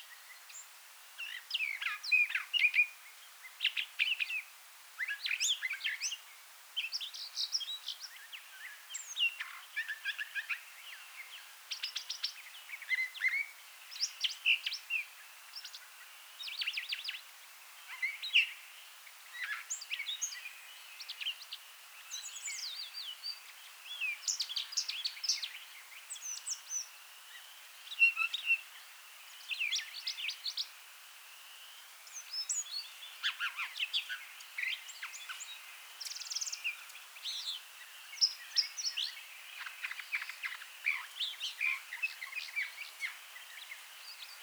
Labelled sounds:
Brown Thrasher (Toxostoma rufum)
- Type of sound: song